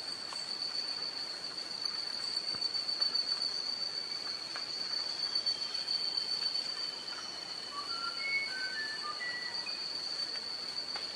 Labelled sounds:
Musician Wren (Cyphorhinus arada)
- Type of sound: song